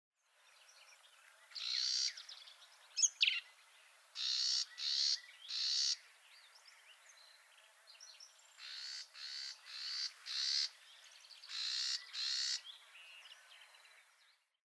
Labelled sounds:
Black-capped Vireo (Vireo atricapilla)
- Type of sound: call
- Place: Kickapoo Cavern State Park, Texas, United States
- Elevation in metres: 550
- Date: 2012-04-08 10:10